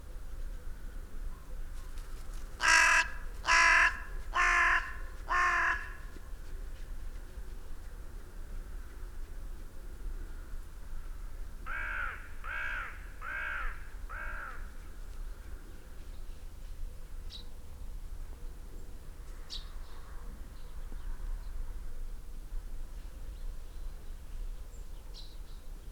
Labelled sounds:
Carrion Crow (Corvus corone)
- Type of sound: call
- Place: Ryedale District (near West Lutton), North Yorkshire, England, United Kingdom
- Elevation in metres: 100
- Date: 2012-01-15 08:02